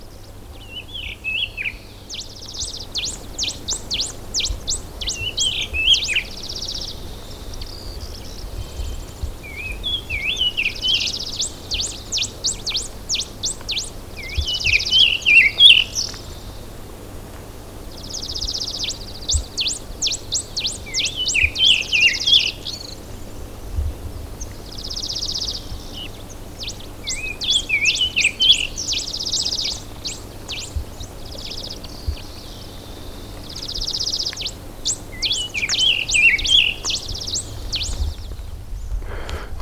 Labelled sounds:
Chiguanco Thrush (Turdus chiguanco)
- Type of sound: song
- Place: KM marker 183 on old road to Cochabamba, beyond Siberia, Bolivia
- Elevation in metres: 183
- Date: 2003-02-22 06:10
- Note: Perch height 6 m. Distance to mike: 15 m. long series of songs given by single male. Habitat: xerophytic scrub, Roadside. Ref: BOL01A256